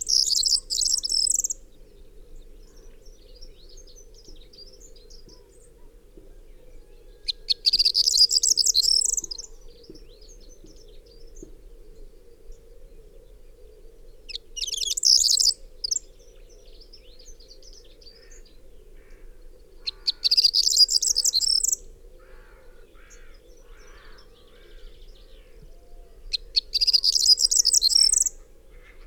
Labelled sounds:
Corn Bunting (Emberiza calandra)
- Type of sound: song